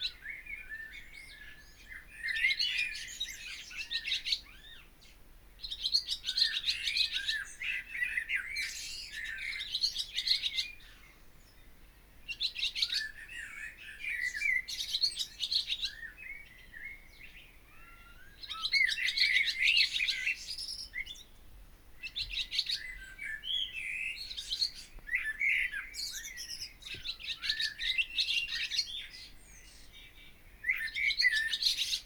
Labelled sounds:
Barn Swallow (Hirundo rustica)
- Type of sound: song